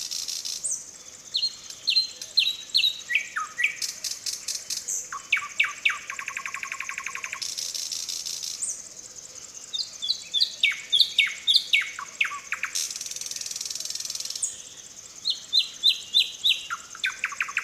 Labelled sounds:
Thrush Nightingale (Luscinia luscinia)
- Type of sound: song